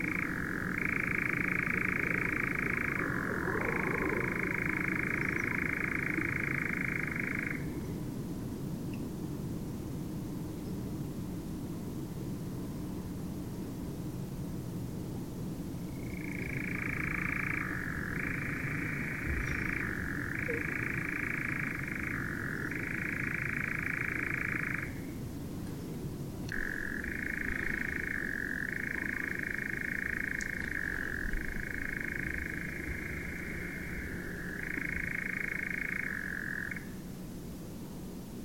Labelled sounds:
European Nightjar (Caprimulgus europaeus)
- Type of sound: song